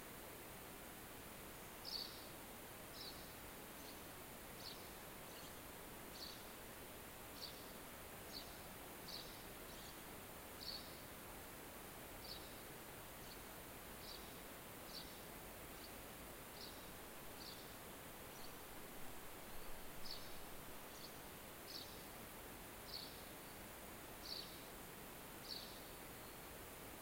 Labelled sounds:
Eurasian Tree Sparrow (Passer montanus)
- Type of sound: call
- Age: adult
- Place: Dubrava, Brescki rajon, Brest Region, Belarus
- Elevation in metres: 160
- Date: 2021-07-23 08:33